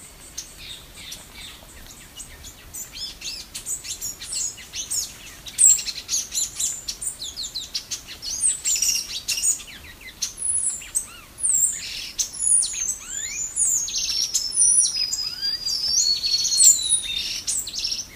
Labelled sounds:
Black-goggled Tanager (Trichothraupis melanops)
- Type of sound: song